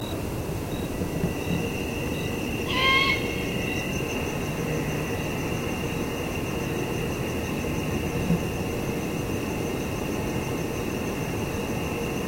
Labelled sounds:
Great Horned Owl (Bubo virginianus)
- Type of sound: begging call
- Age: juvenile
- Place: East Loma Alta Drive, Altadena, Los Angeles County, California, United States
- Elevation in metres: 460
- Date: 2016-09-10 00:36
- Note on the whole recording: Begging calls by HY birds recorded at a range of about 50 meters. Recorded in a suburban area adjacent to extensive chaparral. Equipment: Sony PCM-M10, Sennheiser ME62, and a 22 inch Telinga dish. Modifications to the file: cropped